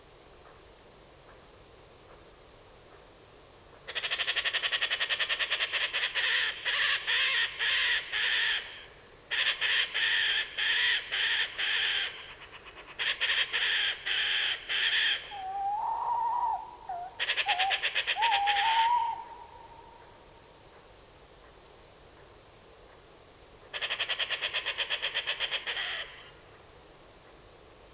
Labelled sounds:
Eurasian Magpie (Pica pica)
- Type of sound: alarm call
- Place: Tjele, Viborg Municipality, Central Denmark Region, Denmark
- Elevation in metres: 10
- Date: 2022-04-18 00:30
- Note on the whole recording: Alarm call from magpie because of a tawny owl near their nest